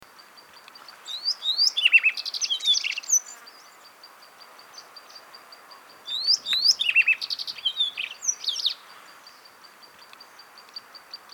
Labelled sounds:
White-throated Canary (Crithagra albogularis)
- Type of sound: song
- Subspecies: albogularis
- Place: De Hoop Nature Reserve, Overberg DC, Western Cape, South Africa
- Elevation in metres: 20
- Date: 2019-11-18 11:23